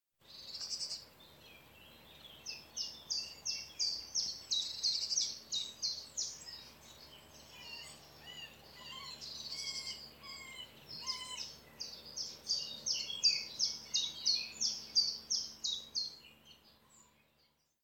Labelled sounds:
Common Chiffchaff (Phylloscopus collybita)
- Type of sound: song
- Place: Saint-Arailles, Gers, Occitanie, France
- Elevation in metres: 170
- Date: 2020-04-26 11:00